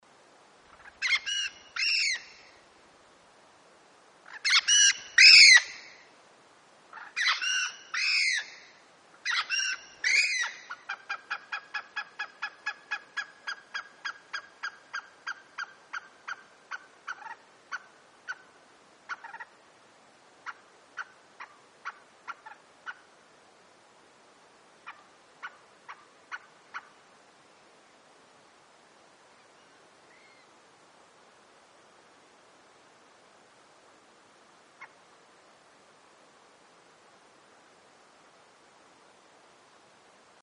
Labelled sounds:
White-tailed Ptarmigan (Lagopus leucura)
- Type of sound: call
- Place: Fang Mountain, United States
- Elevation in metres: 1500
- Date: 2013-06-28 12:01